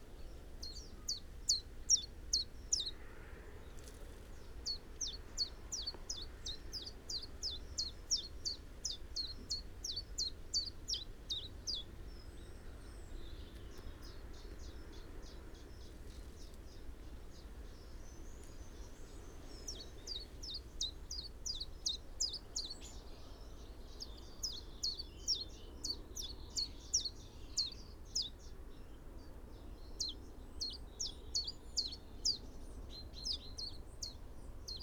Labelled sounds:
Common Chiffchaff (Phylloscopus collybita)